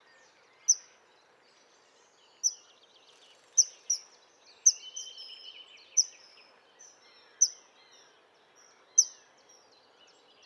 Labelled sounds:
Common Kingfisher (Alcedo atthis)
- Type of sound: call
- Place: Wheldrake Ings NR, York, England, United Kingdom
- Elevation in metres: 10
- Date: 2023-04-05 08:00